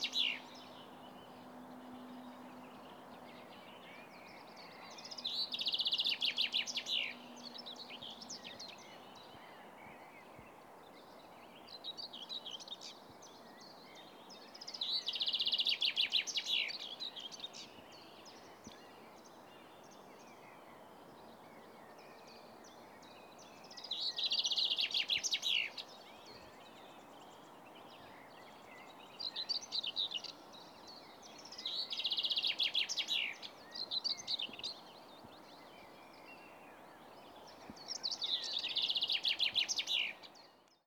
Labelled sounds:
Common Chaffinch (Fringilla coelebs)
- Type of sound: song